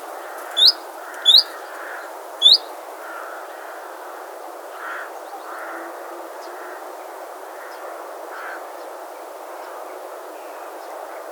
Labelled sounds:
Common Chiffchaff (Phylloscopus collybita)
- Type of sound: call